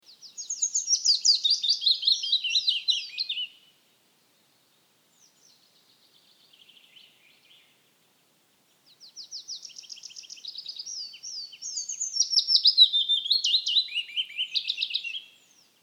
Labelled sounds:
Willow Warbler (Phylloscopus trochilus)
- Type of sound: song
- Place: Hamra NP, Ljusdal Municipality, Gävleborgs län, Sweden
- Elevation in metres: 420
- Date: 2021-06-07 13:00